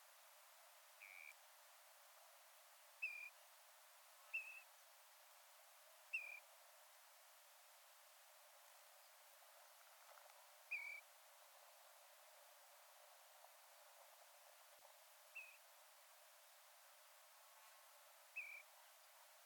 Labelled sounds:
Eurasian Dotterel (Charadrius morinellus)
- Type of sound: alarm call
- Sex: female
- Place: Femundsmarka, Norway
- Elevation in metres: 1000
- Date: 2014-07-02 09:26
- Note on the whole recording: Worried calls from a female with chicks running away in all directions when I happened to walk straight on them. I followed the female and recorded. She kept on the ground. Recorded with a small paper reflector (lightweight for mountain hike use). Wind noise filtered